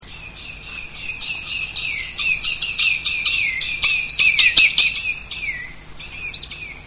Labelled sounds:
Blue-bellied Parrot (Triclaria malachitacea)
- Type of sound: flight call
- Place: Parque do Zizo, Sao Paulo State, Brazil
- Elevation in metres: 630
- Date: 2005-11-23 14:45
- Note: song-like flight calls